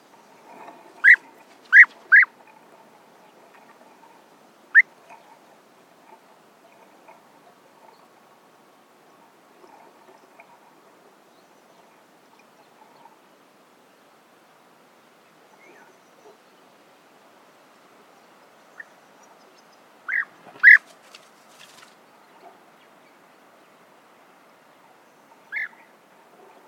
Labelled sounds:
European Bee-eater (Merops apiaster)
- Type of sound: call, flight call, wing beats
- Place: Głogów, Lower Silesian Voivodeship, Poland
- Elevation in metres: 130
- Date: 2022-07-15 15:20